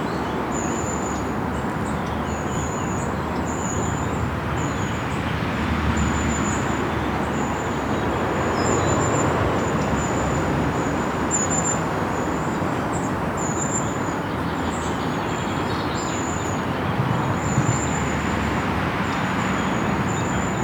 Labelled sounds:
Long-tailed Tit (Aegithalos caudatus)
- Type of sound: call